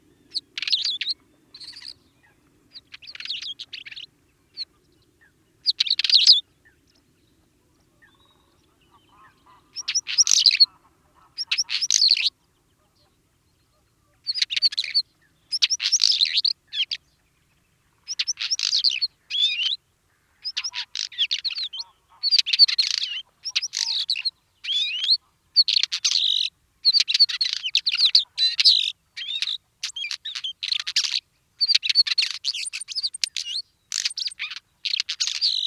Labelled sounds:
Northern Wheatear (Oenanthe oenanthe)
- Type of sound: song
- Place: Häcklebergsviken, Trögden, Uppsala län, Sweden
- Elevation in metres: 0
- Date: 2018-04-13 09:56
- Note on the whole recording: SNR 62dB(ISO/ITU) Obs på Artportalen